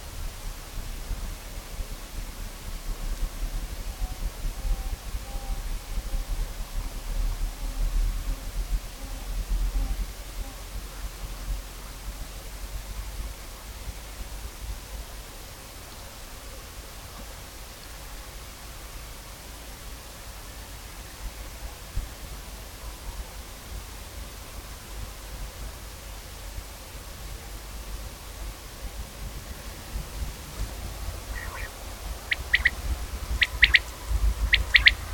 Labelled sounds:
Common Quail (Coturnix coturnix)